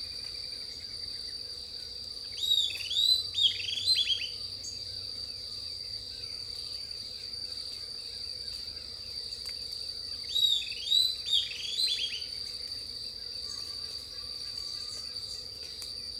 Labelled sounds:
Southern Antpipit (Corythopis delalandi)
- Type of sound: song